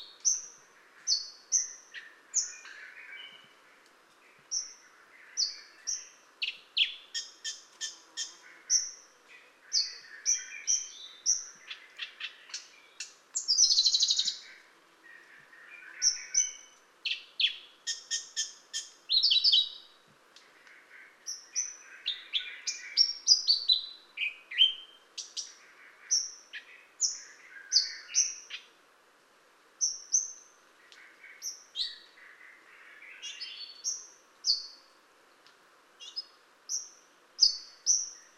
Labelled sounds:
White-tailed Crested Flycatcher (Elminia albonotata)
- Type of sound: song